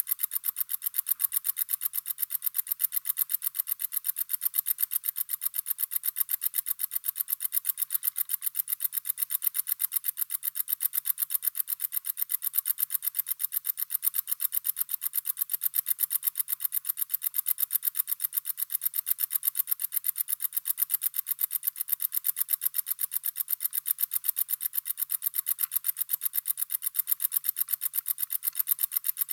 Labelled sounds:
Abruzzo Wart-biter (Decticus aprutianus)
- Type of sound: calling song